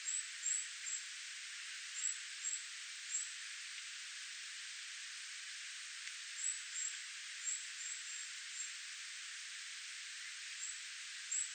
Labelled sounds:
Goldcrest (Regulus regulus)
- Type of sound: call